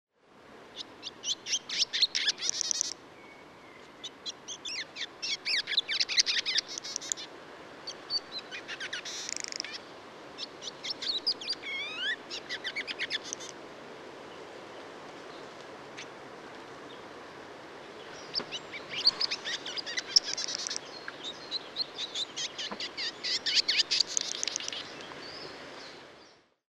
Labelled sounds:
Red-chested Swallow (Hirundo lucida)
- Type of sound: song
- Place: Tendaba, Kiang Central, North Bank Division, Gambia
- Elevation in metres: 10
- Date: 2018-06-21 09:00